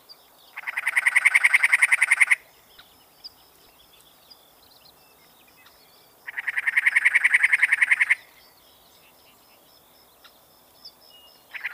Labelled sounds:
Cactus Wren (Campylorhynchus brunneicapillus)
- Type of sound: song